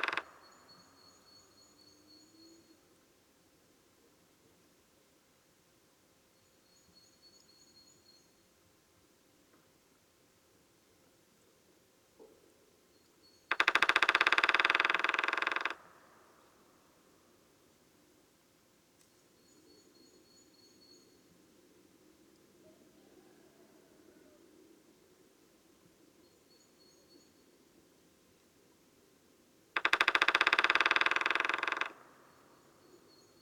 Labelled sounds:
White-backed Woodpecker (Dendrocopos leucotos)
- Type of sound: drumming